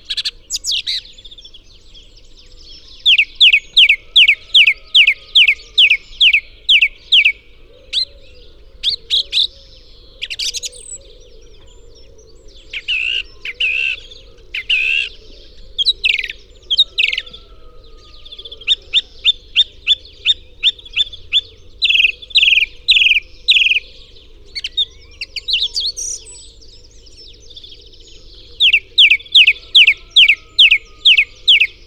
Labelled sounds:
Song Thrush (Turdus philomelos)
- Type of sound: song